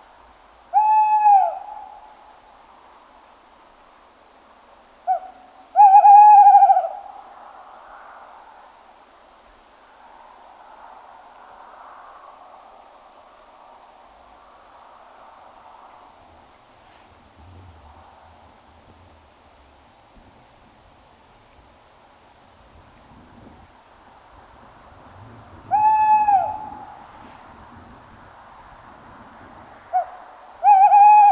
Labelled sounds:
Tawny Owl (Strix aluco)
- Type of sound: song